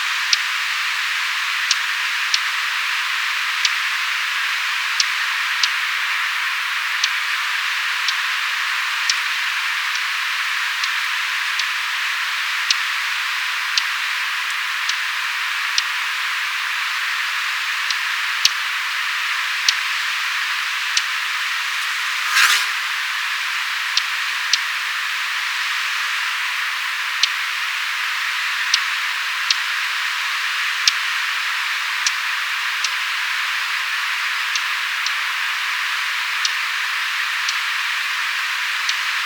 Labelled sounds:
Dusky Warbler (Phylloscopus fuscatus)
- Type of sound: call